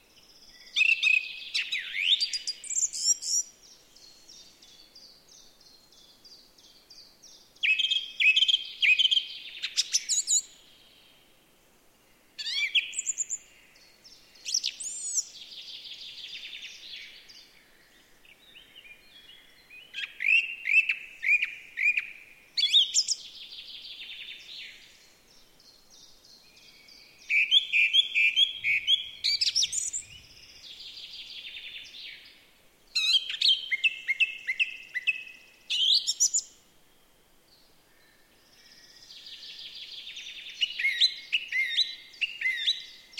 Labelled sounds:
Song Thrush (Turdus philomelos)
- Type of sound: song